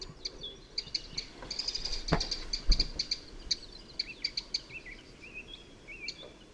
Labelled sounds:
Eurasian Wren (Troglodytes troglodytes)
- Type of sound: alarm call
- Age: adult
- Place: Karlshamn Municipality, Blekinge län, Sweden
- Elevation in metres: 30
- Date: 2021-04-28 10:15
- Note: The bird was surpriced when it nearly fly on me in my position in the bird tower ;-)